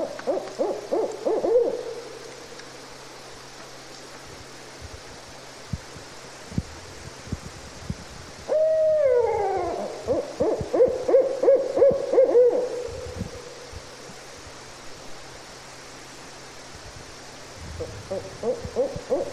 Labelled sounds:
Barred Owl (Strix varia)